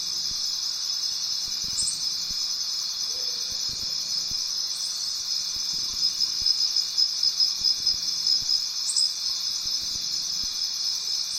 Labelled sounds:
New Guinea Scrubfowl (Megapodius decollatus)